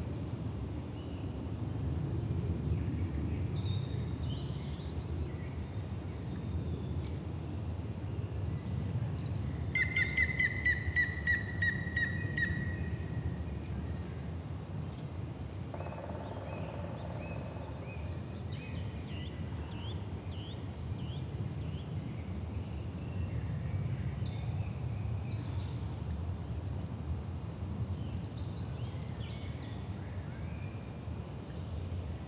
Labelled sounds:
Grey-headed Woodpecker (Picus canus)
- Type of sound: song